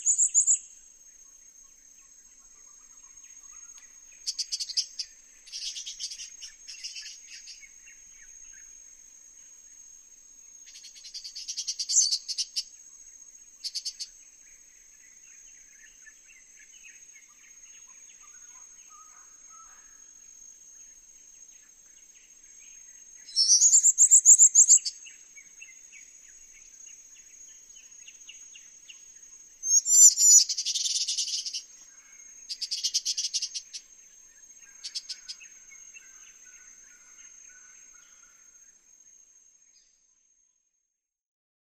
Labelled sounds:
Yellow-eyed Black Flycatcher (Melaenornis ardesiacus)
- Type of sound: call